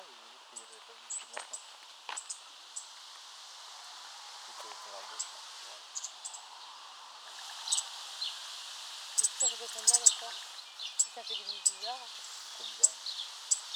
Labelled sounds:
Yellow-crowned Bishop (Euplectes afer)
- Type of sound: alarm call, call, flight call
- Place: doñana visitable, sevilla, andalucía, Spain
- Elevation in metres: 0
- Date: 2018-05-27 06:30